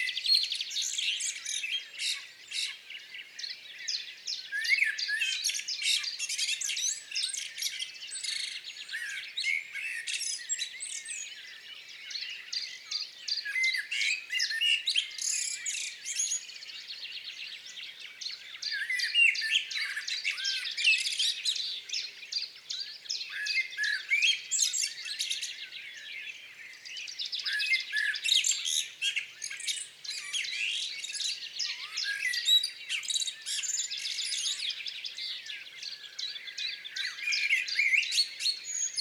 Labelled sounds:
Common Blackbird (Turdus merula)
- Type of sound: song